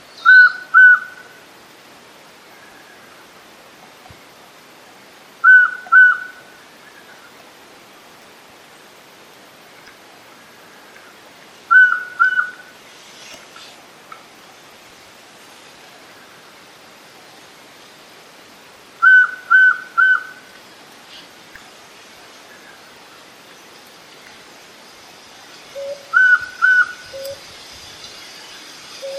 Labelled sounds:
East Brazilian Pygmy Owl (Glaucidium minutissimum)
- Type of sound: song
- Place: Jataí, State of Goiás, Brazil
- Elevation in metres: 600
- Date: 2019-01-22 15:45